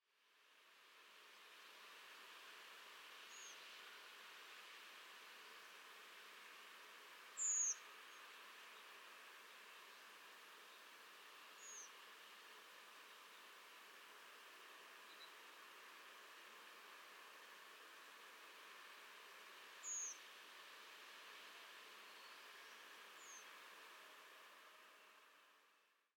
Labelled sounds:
Redwing (Turdus iliacus)
- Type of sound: nocturnal flight call
- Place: Bardanac (near Pessac), Gironde, Nouvelle-Aquitaine, France
- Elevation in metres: 30
- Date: 2021-12-13 23:00